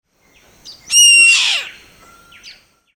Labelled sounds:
Yellow-headed Caracara (Milvago chimachima)
- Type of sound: Call
- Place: Tahuayo Research Centre, Loreto, Peru
- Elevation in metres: 100
- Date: 2011-08-03 6:55